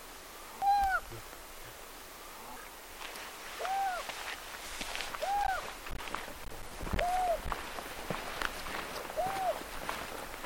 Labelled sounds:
Rufous-banded Owl (Strix albitarsis)
- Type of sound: call
- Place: Leimebamba District, Chachapoyas, San Martin, Peru
- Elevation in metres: 2400
- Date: 2014-05-16 18:30
- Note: Unseen bird called like this after we played for White-throated Screech Owl